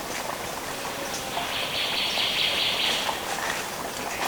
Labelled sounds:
Evergreen Forest Warbler (Bradypterus lopezi)
- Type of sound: song
- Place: Dibililo camp, Mafwemiro forest, Mpwapwa, Dodoma Region, Tanzania
- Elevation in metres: 1972
- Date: 2019-06-22 17:29